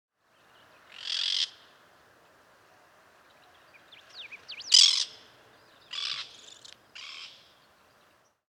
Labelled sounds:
Monk Parakeet (Myiopsitta monachus)
- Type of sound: call
- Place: San Jose de las Salinas, Córdoba, Argentina
- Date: 2013-10-25 08:00